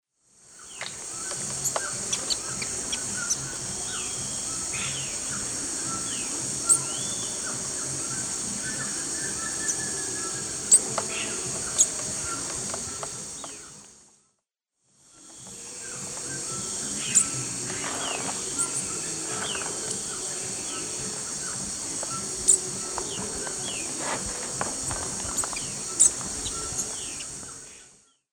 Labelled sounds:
Opal-rumped Tanager (Tangara velia)
- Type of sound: call
- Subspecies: iridina
- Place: Orellana: Laguna Añangu ('Napo Wildlife Center'), s-bank Río Napo, Ecuador
- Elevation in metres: 235